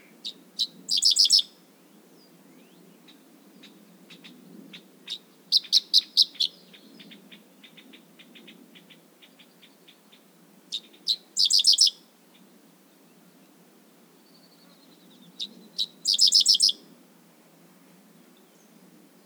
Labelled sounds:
Dickcissel (Spiza americana)
- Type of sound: song